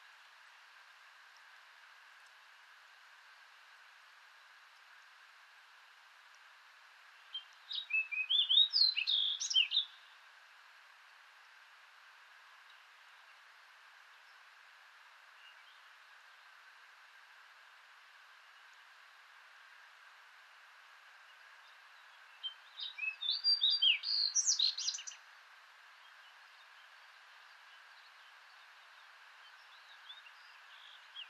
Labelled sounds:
Slate-colored Fox Sparrow (Passerella schistacea)